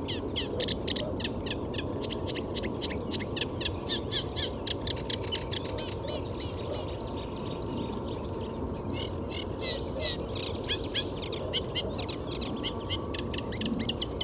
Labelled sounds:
African Reed Warbler (Acrocephalus baeticatus)
- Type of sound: song